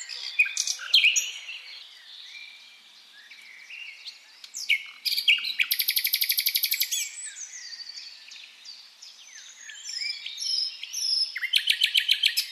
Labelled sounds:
Common Nightingale (Luscinia megarhynchos)
- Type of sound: song